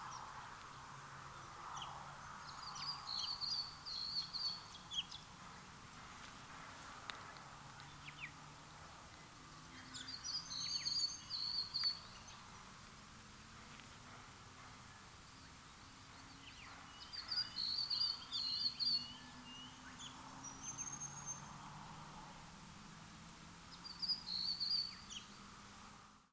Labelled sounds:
Scarlet Robin (Petroica boodang)
- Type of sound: call
- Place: Hopkins Road, Nowergup, City of Wanneroo, Western Australia, Australia
- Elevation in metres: 50
- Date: 2022-08-21 10:00